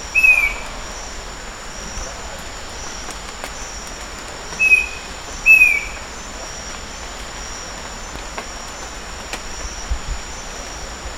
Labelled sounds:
Chestnut-backed Antbird (Poliocrania exsul)
- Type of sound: song